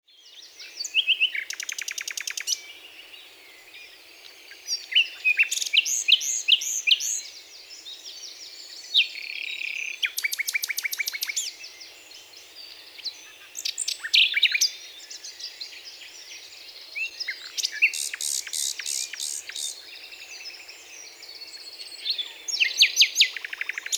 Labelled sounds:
Common Nightingale (Luscinia megarhynchos)
- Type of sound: song
- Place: South France, France
- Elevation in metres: 260
- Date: 1975-04-21 00:00